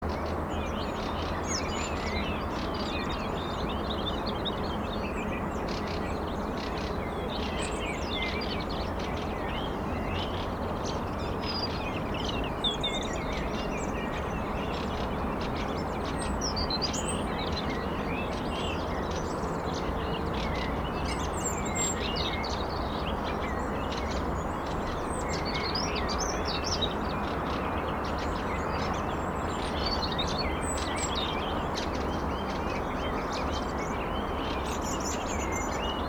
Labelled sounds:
European Robin (Erithacus rubecula)
- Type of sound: song
- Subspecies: tataricus
- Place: Cheboksary, gorod Cheboksary, Республика Чувашская - Чувашия, Russian Federation
- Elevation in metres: 190
- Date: 2020-04-15 07:00